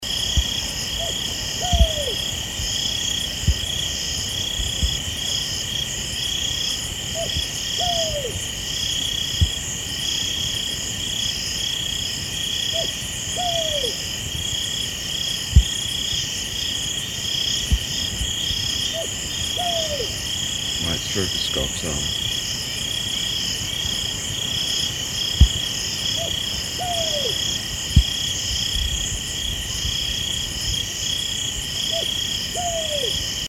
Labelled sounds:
Northern White-faced Owl (Ptilopsis leucotis)
- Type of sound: song
- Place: Soma swamps, Gambia
- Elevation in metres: 5